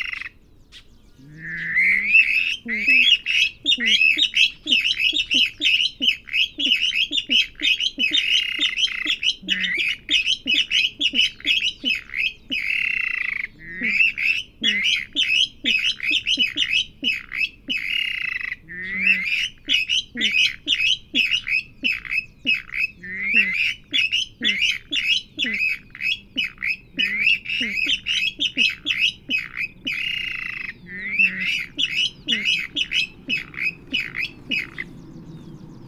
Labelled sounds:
Plumbeous Rail (Pardirallus sanguinolentus)